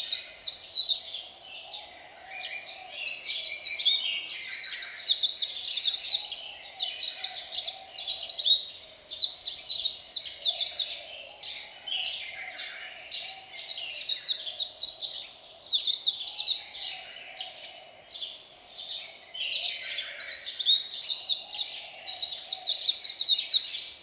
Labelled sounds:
Swinhoe's White-eye (Zosterops simplex)
- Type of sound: dawn song